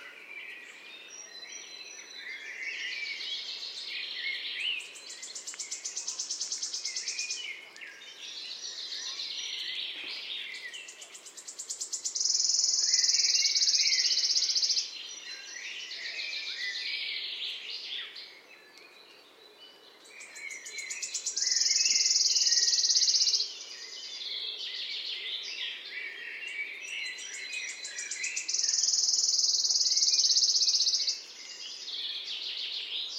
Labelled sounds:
Wood Warbler (Phylloscopus sibilatrix)
- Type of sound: song